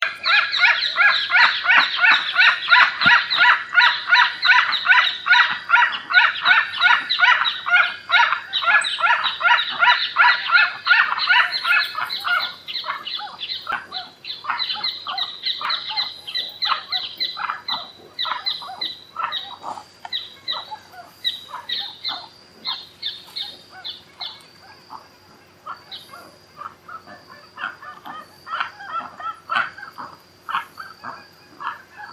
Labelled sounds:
Dusky-legged Guan (Penelope obscura)
- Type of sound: song
- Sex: female, male
- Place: Antonina, Parana Pousada Vila Flor Sede Orninthos, Brazil
- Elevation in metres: 14
- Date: 2019-04-17 6:22